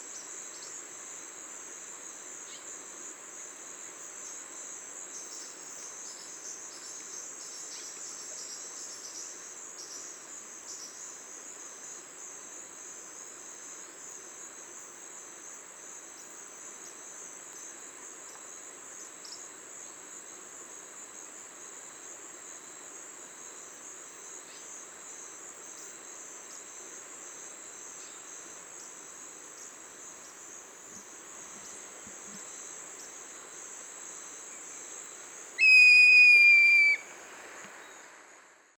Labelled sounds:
Great Black Hawk (Buteogallus urubitinga)
- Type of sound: call